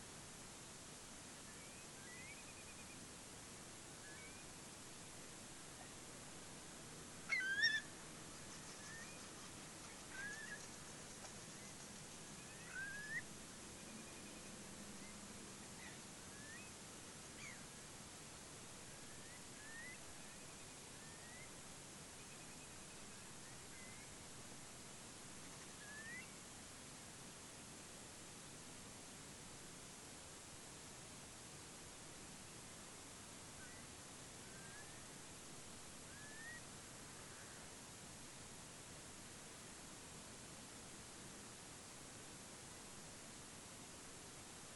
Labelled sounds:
Eurasian Curlew (Numenius arquata)
- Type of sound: nocturnal flight call